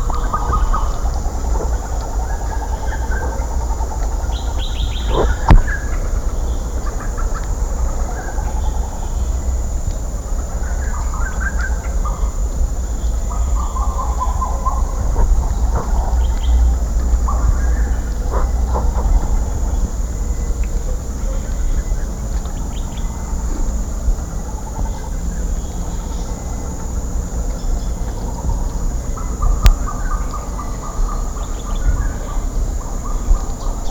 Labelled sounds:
Western Plantain-eater (Crinifer piscator)
- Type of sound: call?